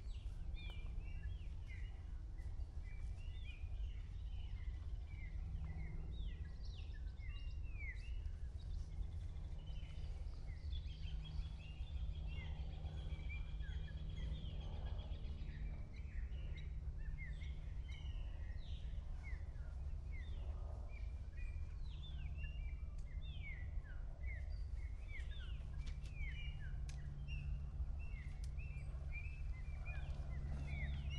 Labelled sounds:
Chopi Blackbird (Gnorimopsar chopi)
- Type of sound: song